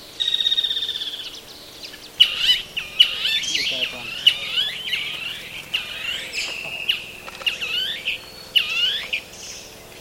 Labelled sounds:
Cinnamon-banded Kingfisher (Todiramphus australasia)
- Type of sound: call
- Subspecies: dammerianus
- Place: Babar, Maluku, Indonesia
- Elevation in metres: 50
- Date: 2014-10-18 09:00